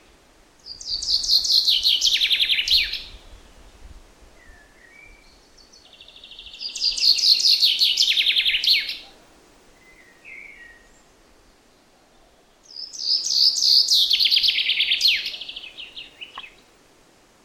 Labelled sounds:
Common Chaffinch (Fringilla coelebs)
- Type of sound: song
- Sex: male
- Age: adult
- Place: Municipality of Medvedja (near Drence), Jablanički okrug, Serbia
- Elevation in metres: 600
- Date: 2019-05-10 09:00